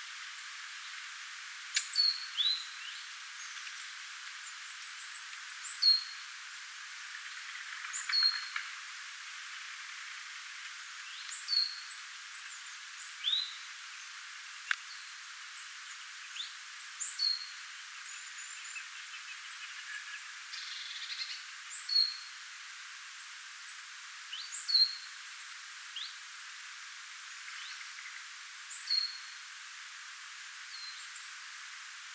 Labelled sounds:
Great Tit (Parus major)
- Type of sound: call